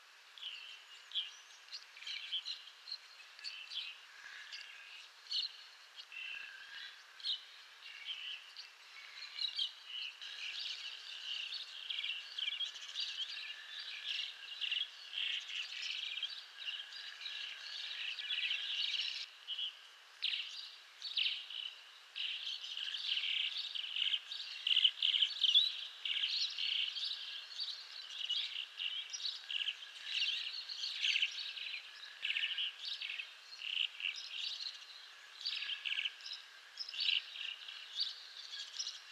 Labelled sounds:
Southern Martin (Progne elegans)
- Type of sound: call